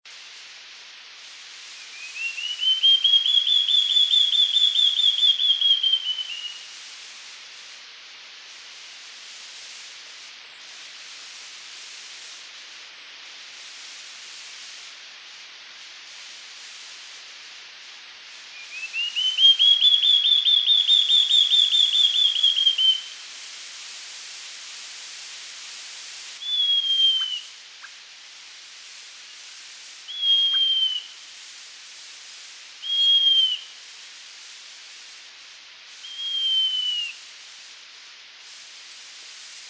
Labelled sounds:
Large-tailed Antshrike (Mackenziaena leachii)
- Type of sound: song,alarm call
- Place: Rio Branco do Sul, Paraná, Brazil
- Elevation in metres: 740
- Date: 1995-02-19 18:00
- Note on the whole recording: DCB 065-9A